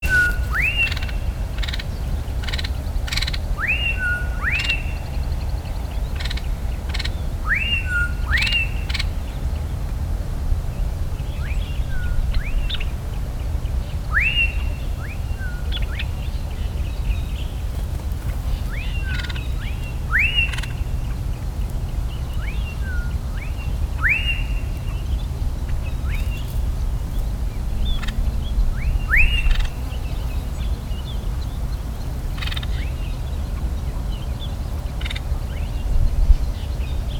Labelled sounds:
Southern Boubou (Laniarius ferrugineus)
- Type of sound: call
- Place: Helderberg Nature Reserve, Somerset West, Western Cape, South Africa
- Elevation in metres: 280
- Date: 2018-07-26 09:00